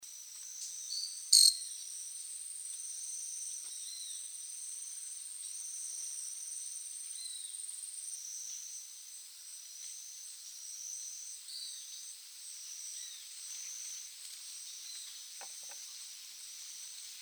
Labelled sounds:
Short-tailed Pygmy Tyrant (Myiornis ecaudatus)
- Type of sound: call, song
- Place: Serra do Navio, AP, Brazil
- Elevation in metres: 125
- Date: 2000-11-30 16:32
- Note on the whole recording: Perimetral Norte, 10km W of Serra do Navio. Single bird 3-4m up in small trees beside road. Unfortunately I was commentating when it finally sang